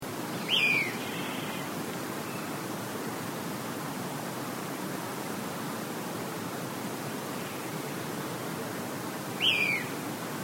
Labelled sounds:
Chilean Elaenia (Elaenia chilensis)
- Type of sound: call
- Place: Río Escalera lower camp, Tariquia, Tarija, Bolivia
- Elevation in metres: 2000
- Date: 1992-10-02 9:00